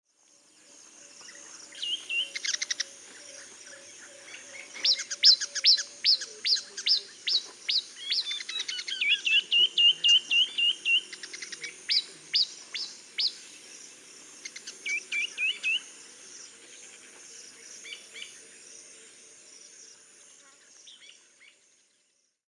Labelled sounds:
Red-faced Cisticola (Cisticola erythrops)
- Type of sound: song
- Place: Kakum NP, Ghana
- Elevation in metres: 140
- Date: 2017-11-06 07:27